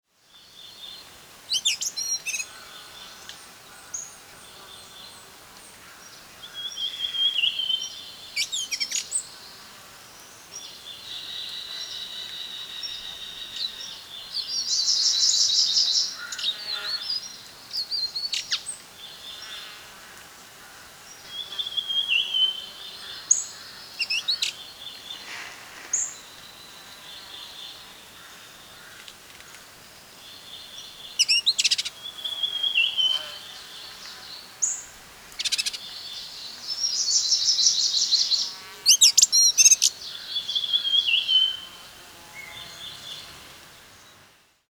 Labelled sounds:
Verditer Flycatcher (Eumyias thalassinus)
- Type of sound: call
- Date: 2019-04-20 5:56